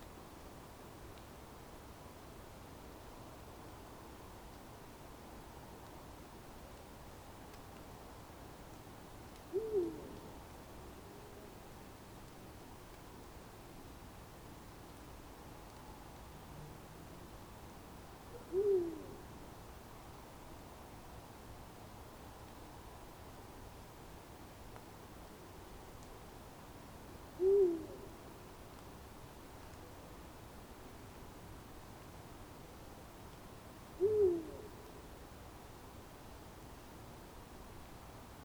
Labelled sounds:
Eurasian Eagle-Owl (Bubo bubo)
- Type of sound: song